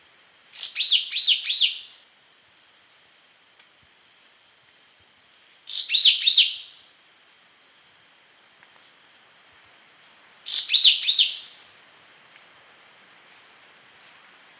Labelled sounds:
Yellow-green Grosbeak (Caryothraustes canadensis)